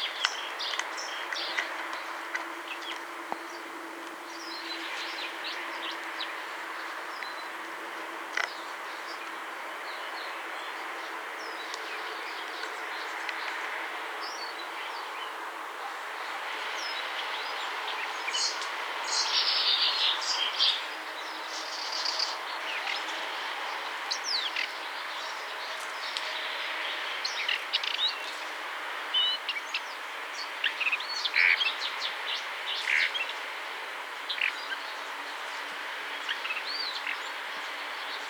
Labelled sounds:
Eurasian Blackcap (Sylvia atricapilla)